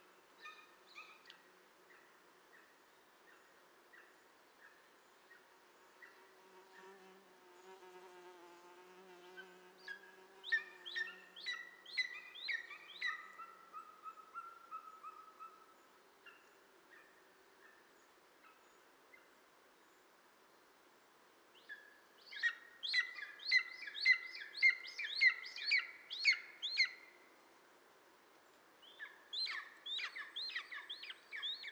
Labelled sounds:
Golden Eagle (Aquila chrysaetos)